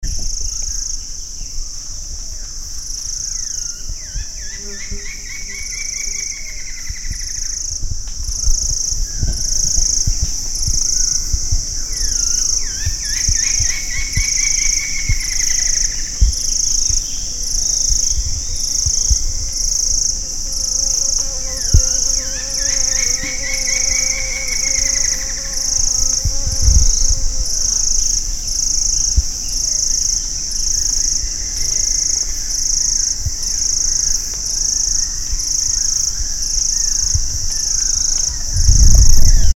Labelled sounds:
Common Paradise Kingfisher (Tanysiptera galatea)
- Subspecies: doris
- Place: Morotai Island, Morotai Island Regency, North Maluku, Indonesia
- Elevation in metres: 400
- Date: 2016-09-01 08:00